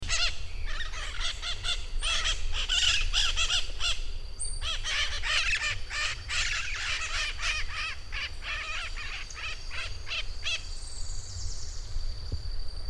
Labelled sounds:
White-eyed Parakeet (Psittacara leucophthalmus)
- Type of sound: song
- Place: Forestal Belga (Cruce Caballero), San Pedro, Misiones, Argentina
- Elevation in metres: 420
- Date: 2019-10-19 10:00
- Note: BLL533-27 "AVES ARGENTINAS/AOP Inventario Fauna"